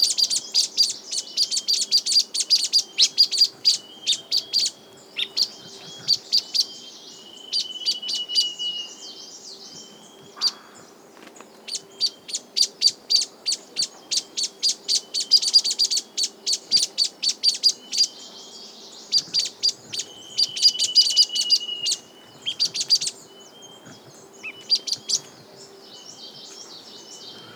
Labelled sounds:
Bar-throated Minla (Actinodura strigula)
- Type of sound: call